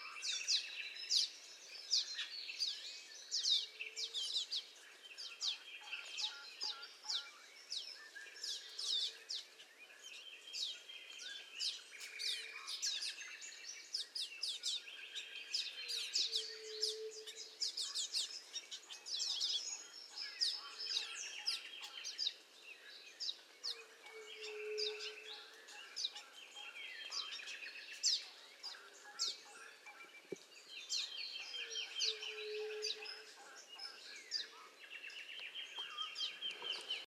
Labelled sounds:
Black-headed Siskin (Spinus notatus)
- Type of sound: call